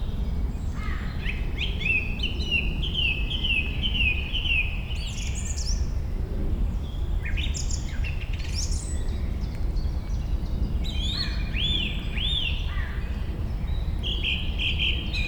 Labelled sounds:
Song Thrush (Turdus philomelos)
- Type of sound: song